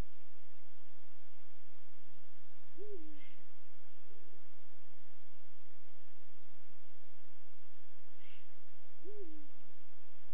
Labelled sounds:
Eurasian Eagle-Owl (Bubo bubo)